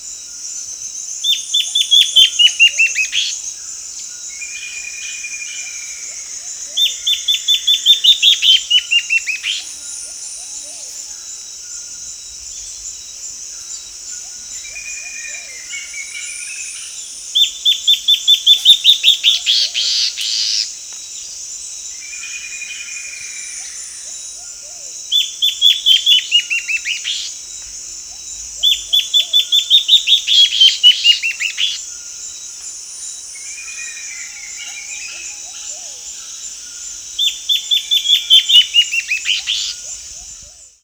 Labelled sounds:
Guianan Warbling Antbird (Hypocnemis cantator)
- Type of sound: song